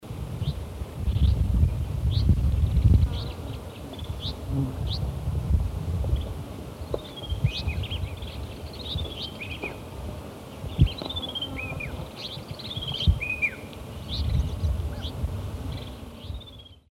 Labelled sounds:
Tumbes Swallow (Tachycineta stolzmanni)
- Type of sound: flight call
- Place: Lambayeque: Bosque Pomac, Batan Grande, 33 km NNE Chiclayo, Peru
- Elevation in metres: 50
- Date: 2002-12-01 11:45